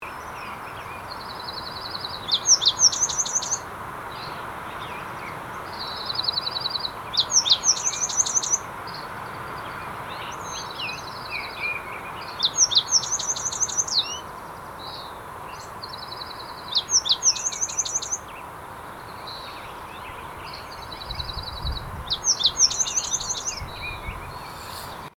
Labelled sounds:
Yellow-eyed Junco (Junco phaeonotus)
- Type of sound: song
- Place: Reef Campground, Carr Canyon, Huachuca Mtns, Cochise, AZ, United States
- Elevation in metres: 2200
- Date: 2021-05-20 05:00